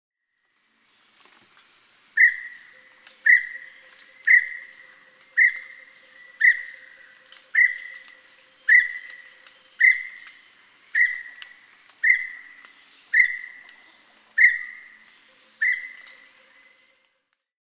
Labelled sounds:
Blue-eared Barbet (Psilopogon duvaucelii)
- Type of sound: call
- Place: Klias Forest Reserve, Sabah, Borneo, Malaysia
- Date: 2017-02-01 08:00